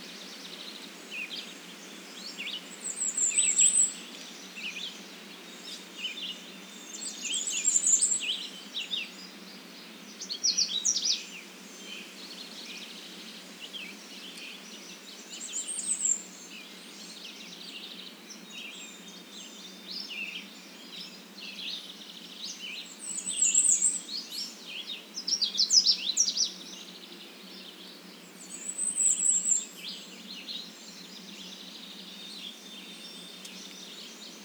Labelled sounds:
Bay-breasted Warbler (Setophaga castanea)
- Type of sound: song